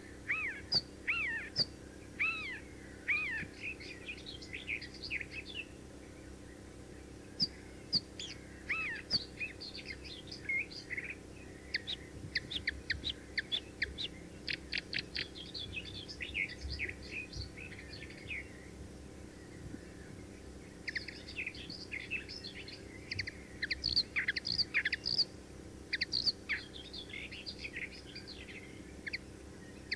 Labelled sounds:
Marsh Warbler (Acrocephalus palustris)
- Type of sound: song